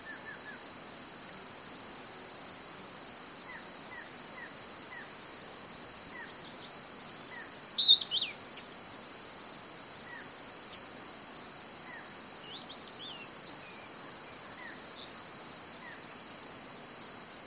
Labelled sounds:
Greenish Elaenia (Myiopagis viridicata)